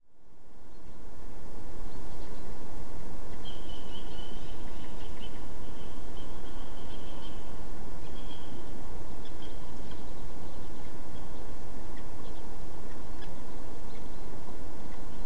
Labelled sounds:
Grey-headed Woodpecker (Picus canus)
- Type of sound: flight call
- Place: Hällögern; Västerbotten, Sweden
- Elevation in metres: 0
- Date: 2022-09-28 07:00
- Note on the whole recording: VisMig bird going overhead on passage